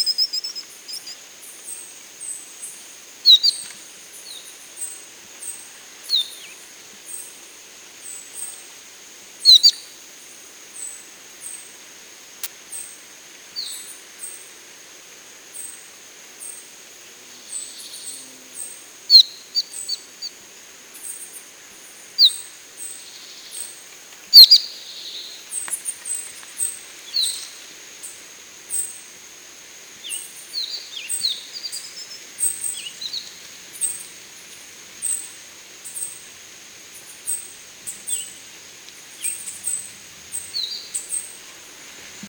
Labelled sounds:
Red-billed Pied Tanager (Lamprospiza melanoleuca)